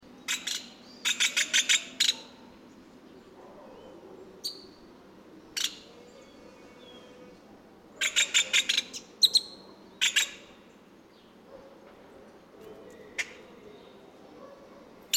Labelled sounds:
Great-tailed Grackle (Quiscalus mexicanus)
- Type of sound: call, song, subsong
- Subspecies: mexicanus
- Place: Localidad Facultad de Estudios Superiores Zaragoza Campo II, Mexico
- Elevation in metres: 2200
- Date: 2021-10-15 09:30